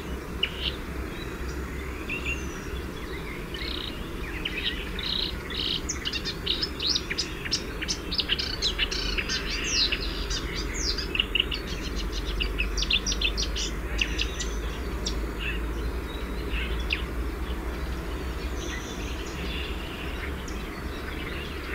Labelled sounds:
Marsh Warbler (Acrocephalus palustris)
- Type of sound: song